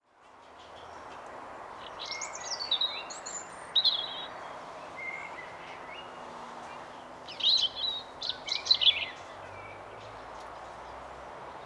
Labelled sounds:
European Robin (Erithacus rubecula)
- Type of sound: song
- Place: Faaborg, Faaborg-Midtfyn Municipality, Region of Southern Denmark, Denmark
- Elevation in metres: 30
- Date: 2023-02-23 07:30